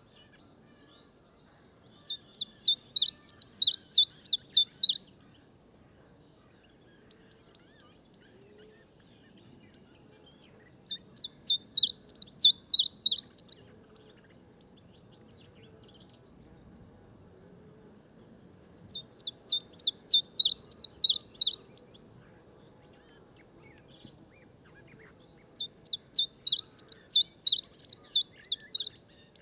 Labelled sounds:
Common Chiffchaff (Phylloscopus collybita)
- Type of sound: song